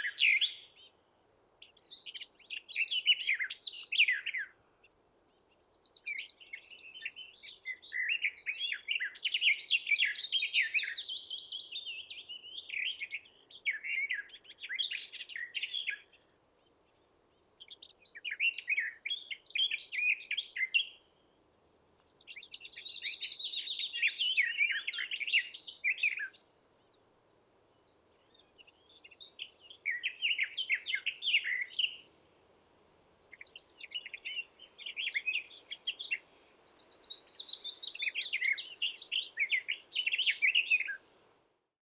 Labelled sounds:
Garden Warbler (Sylvia borin)
- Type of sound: song